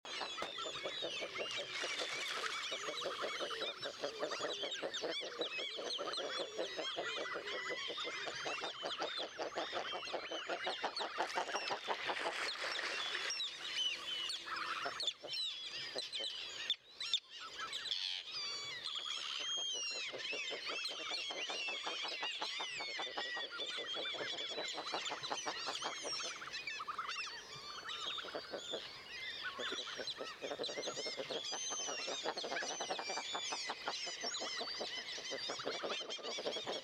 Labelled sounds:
Common Eider (Somateria mollissima)
- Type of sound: begging call, call
- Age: adult, juvenile
- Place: Àird Ilidh, Ros an Ear, Na Gàidhealtachd, Scotland, United Kingdom
- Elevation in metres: 0
- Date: 2020-07-06 18:28
- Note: Eider creche